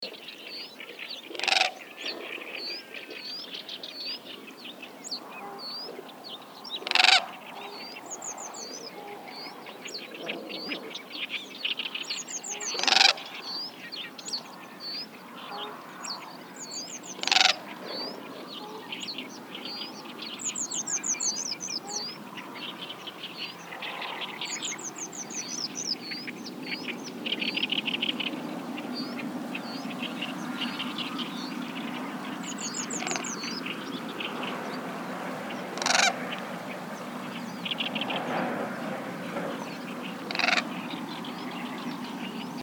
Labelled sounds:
White-naped Crane (Antigone vipio)
- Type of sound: call
- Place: Bayan Nuur, Mongolia
- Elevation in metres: 950
- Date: 2017-06-03 14:35
- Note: Same pair as XC413744